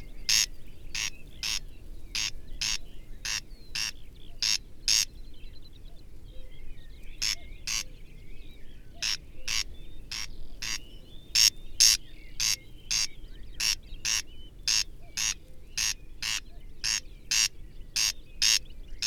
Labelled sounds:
Corn Crake (Crex crex)
- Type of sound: song